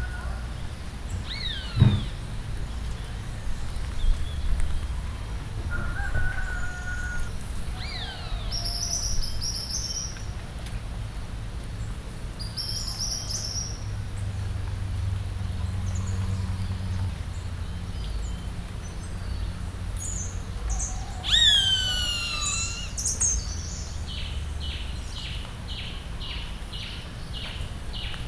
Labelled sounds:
Roadside Hawk (Rupornis magnirostris)
- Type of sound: song